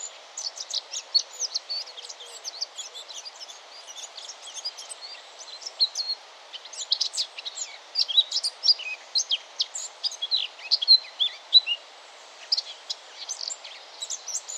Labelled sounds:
Eurasian Blackcap (Sylvia atricapilla)
- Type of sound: song